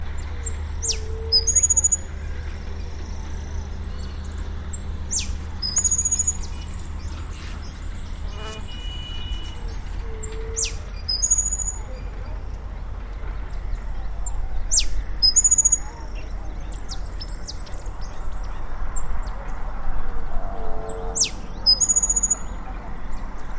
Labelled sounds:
Cinnamon-tailed Sparrow (Peucaea sumichrasti)
- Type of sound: song
- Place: Ixtepec, Oaxaca, Mexico
- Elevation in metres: 30
- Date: 2009-07-22
- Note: it's not the most commun song